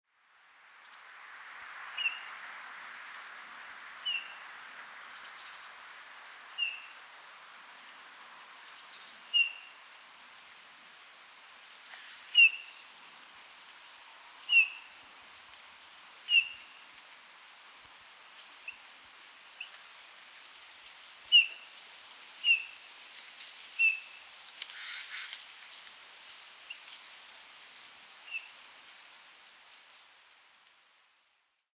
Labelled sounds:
Eurasian Bullfinch (Pyrrhula pyrrhula)
- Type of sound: call
- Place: Naturpark Stromberg-Heuchelberg, Baden-Württemberg, Germany
- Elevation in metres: 380
- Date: 2014-11-08
- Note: At least 2 birds. Morning in mixed forest